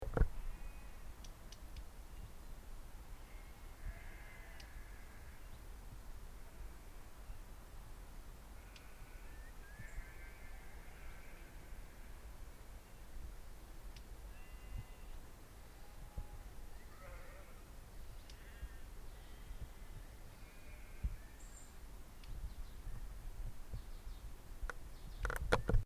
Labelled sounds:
Common Redstart (Phoenicurus phoenicurus)
- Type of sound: call
- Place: Great Britain (near Slaidburn), Lancashire, England, United Kingdom
- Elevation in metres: 280
- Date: 2019-07-28 10:30
- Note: Quiet contact calls between members of family group